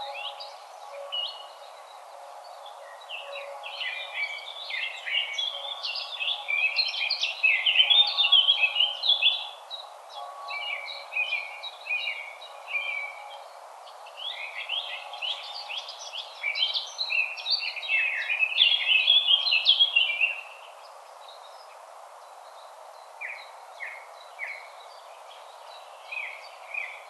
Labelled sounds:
Eurasian Blackcap (Sylvia atricapilla)
- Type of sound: song